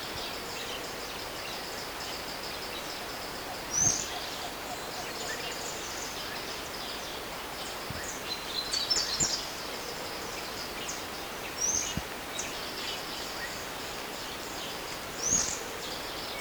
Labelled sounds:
Long-tailed Ground Roller (Uratelornis chimaera)
- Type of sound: song